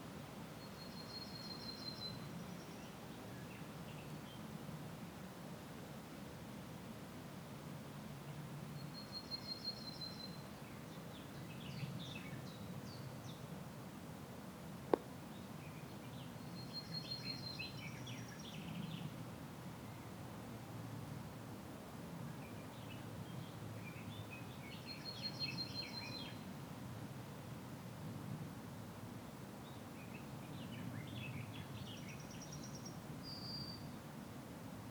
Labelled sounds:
Yellowhammer (Emberiza citrinella)
- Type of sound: song